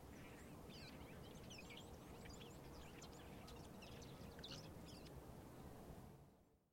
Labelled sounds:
Cut-throat Finch (Amadina fasciata)
- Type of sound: song
- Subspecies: fasciata
- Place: Kollo, Tillabéri Region, Niger
- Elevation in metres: 240
- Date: 2018-12-09 09:30
- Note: Microphone just 2 or 3 meters away. From a male, with a female seated just next to it